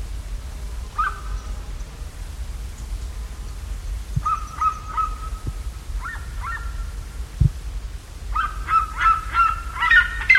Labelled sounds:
Red-legged Seriema (Cariama cristata)
- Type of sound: call?